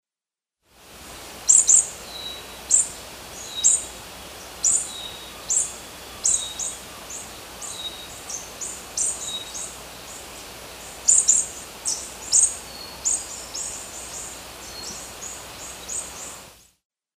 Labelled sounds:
Yellow-billed Lorikeet (Neopsittacus musschenbroekii)
- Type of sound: call
- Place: Ambua Lodge, Southern Highlands, Papua New Guinea
- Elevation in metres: 2100
- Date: 1993-10-06 08:30